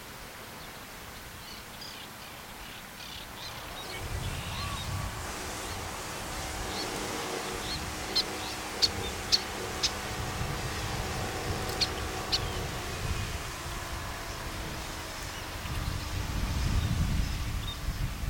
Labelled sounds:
Least Tern (Sternula antillarum)